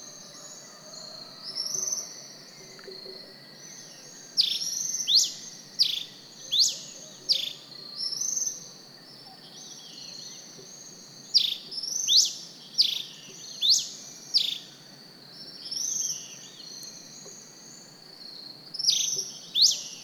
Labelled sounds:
Grey Pileated Finch (Coryphospingus pileatus)
- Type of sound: song